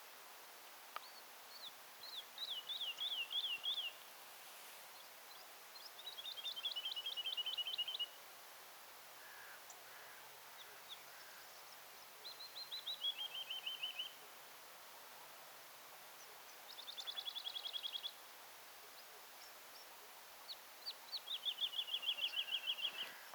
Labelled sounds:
Woodlark (Lullula arborea)
- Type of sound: song
- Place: Gmina Jastrzębia (near Kolonia Lesiów), radomski, Mazowieckie, Poland
- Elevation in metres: 140
- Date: 2021-03-09 08:00